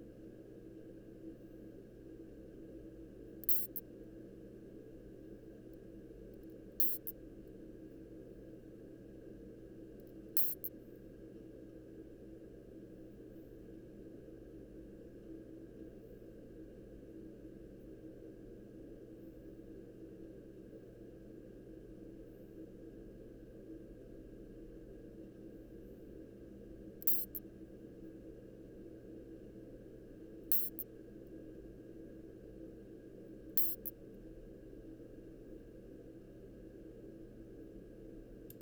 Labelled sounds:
More-modest Plump Bush-cricket (Isophya modestior)
- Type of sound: calling song